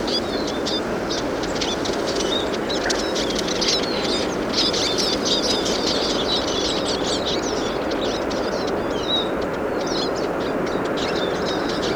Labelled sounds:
Eurasian Siskin (Spinus spinus)
- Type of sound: call, flight call
- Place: Stavtrup, Aarhus Municipality, Central Denmark Region, Denmark
- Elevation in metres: 10
- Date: 2023-12-01 15:00